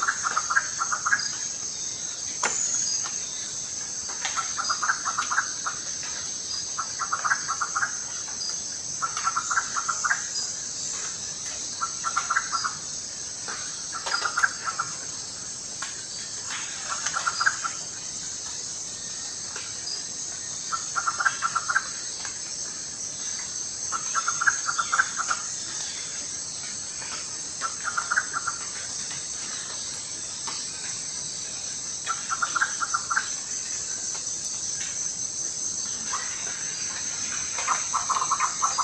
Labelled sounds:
Song Wren (Cyphorhinus phaeocephalus)
- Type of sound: song